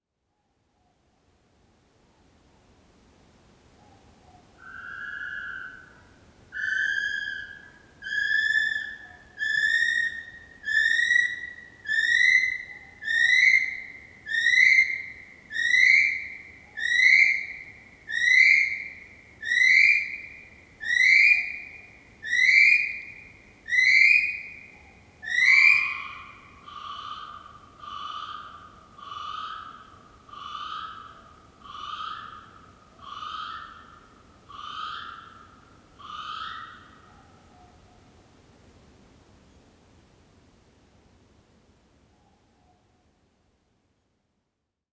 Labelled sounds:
Great Spotted Kiwi (Apteryx haastii)
- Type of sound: duet
- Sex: female, male
- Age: adult
- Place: Bullock Creek Road, Paparoa National Park, Buller District, West Coast, New Zealand
- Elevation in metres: 90
- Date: 2021-07-31 21:00
- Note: Male first, then female responding. Recorded on a Zoom H2n left passively recording overnight